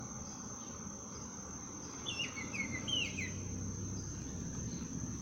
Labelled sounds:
Baltimore Oriole (Icterus galbula)
- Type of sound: song
- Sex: male
- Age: adult
- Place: El Valle de Antón, Coclé Province, Panama
- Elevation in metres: 600
- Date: 2021-11-03 09:14
- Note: Apologies for poor recording of only one song. This male sang about once every 30 seconds, and every time other than this one for 5 minutes a vehicle drove by or a rooster crowed. Then he flew away into private property. It's just the second XC recording for this species in Panama (for now, at least), so I thought it was worth uploading